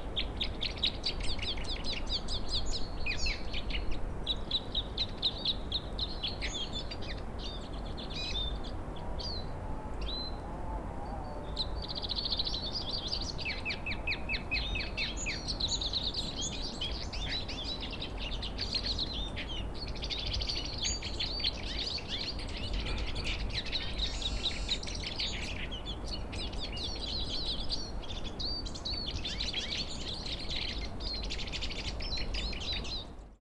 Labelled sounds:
Two-barred Crossbill (Loxia leucoptera)
- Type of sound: song